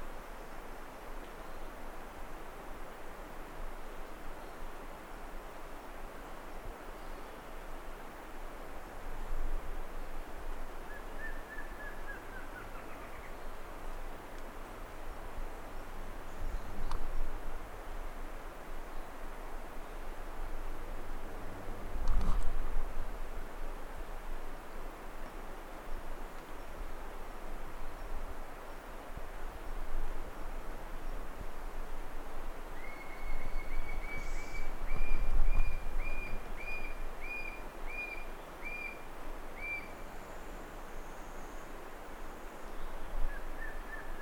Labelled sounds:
Coppery-chested Jacamar (Galbula pastazae)
- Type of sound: song